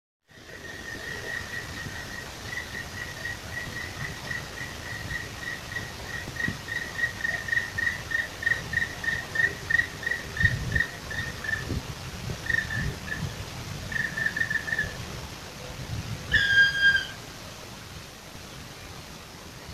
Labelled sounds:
Black Woodpecker (Dryocopus martius)
- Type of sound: call
- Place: Piotitsa, Strelcha, Pazardzhik Province, Bulgaria
- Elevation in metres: 650
- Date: 2015-11-12 16:08